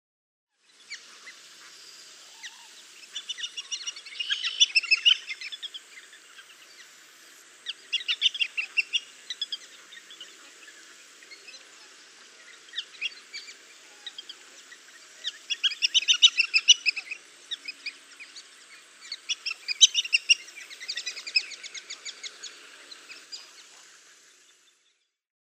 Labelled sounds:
Black-bellied Whistling Duck (Dendrocygna autumnalis)
- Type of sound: call
- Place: Orlando Wetlands, Christmas, Orange County, Florida, United States
- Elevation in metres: 0
- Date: 2013-07-20 11:53
- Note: a few birds on water